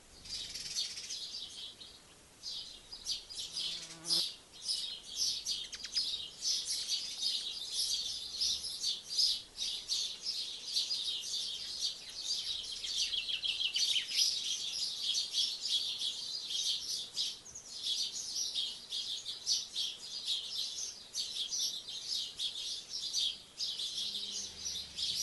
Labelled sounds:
House Sparrow (Passer domesticus)